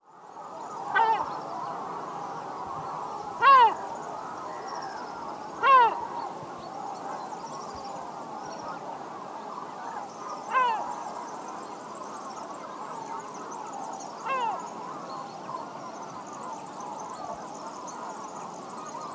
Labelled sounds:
Yellow-legged Gull (Larus michahellis)
- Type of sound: flight call
- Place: Hoya de Huesca/Plana de Uesca (near Alcalá de Gurrea), Huesca, Aragón, Spain
- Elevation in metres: 420
- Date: 2024-02-03 8:25